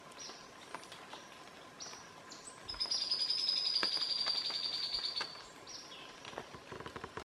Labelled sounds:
Buff-fronted Foliage-gleaner (Dendroma rufa)
- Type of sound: song
- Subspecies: riveti
- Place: Reserva Natural la Planada, Resguardo Indígena Pialapi Pueblo viejo, Ricaurte, Nariño., Colombia
- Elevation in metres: 1400
- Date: 2018-05-31 16:20
- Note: Response to play back